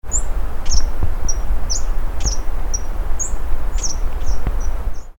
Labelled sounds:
Green-and-white Hummingbird (Elliotomyia viridicauda)
- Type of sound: song
- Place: below Alfamayo, Cusco, Peru
- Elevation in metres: 2400
- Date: 2009-03-11 9:25
- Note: Single song bout